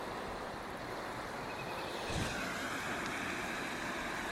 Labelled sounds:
Eurasian Whimbrel (Numenius phaeopus)
- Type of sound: call
- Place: Litoral de Moledo, Caminha, Viana do Castelo, Portugal
- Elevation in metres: 10
- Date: 2022-08-12 13:16